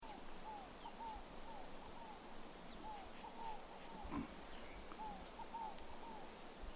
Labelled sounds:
Stripe-breasted Starthroat (Heliomaster squamosus)
- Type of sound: flight call
- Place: Água Clara, Mato Grosso do Sul, Brazil
- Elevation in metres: 320
- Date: 2013-02-03 07:00